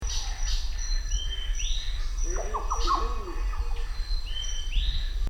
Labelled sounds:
Yellow-breasted Boatbill (Machaerirhynchus flaviventer)
- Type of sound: song
- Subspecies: flaviventer
- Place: Iron Range National Park, QLD, Australia
- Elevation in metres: 100